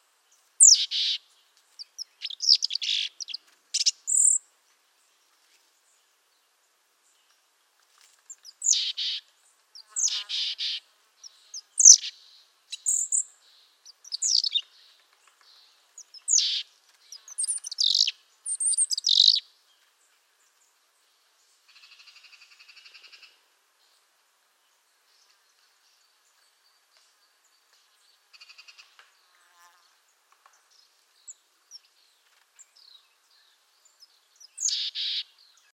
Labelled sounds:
Mexican Chickadee (Poecile sclateri)